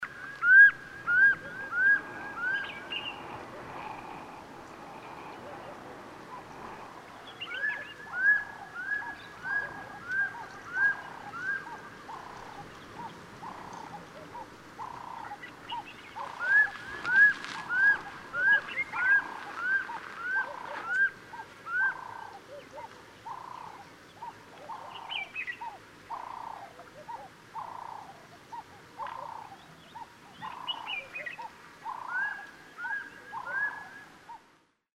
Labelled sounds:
Common Scimitarbill (Rhinopomastus cyanomelas)
- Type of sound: song
- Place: Hohenstein Lodge, Namibia
- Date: 2016-11-09 17:30